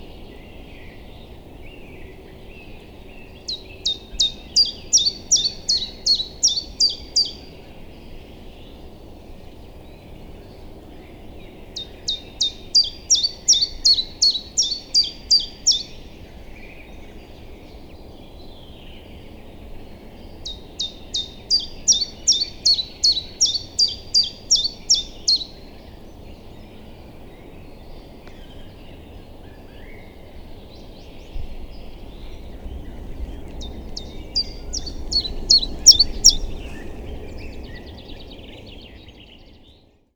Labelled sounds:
Common Chiffchaff (Phylloscopus collybita)
- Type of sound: song